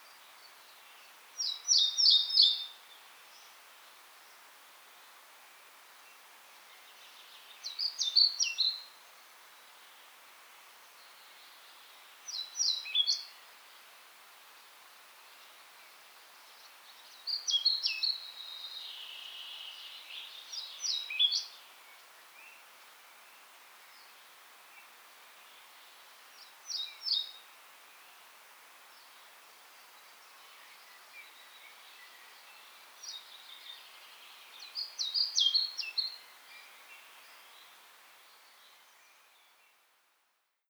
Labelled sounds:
European Pied Flycatcher (Ficedula hypoleuca)
- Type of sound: song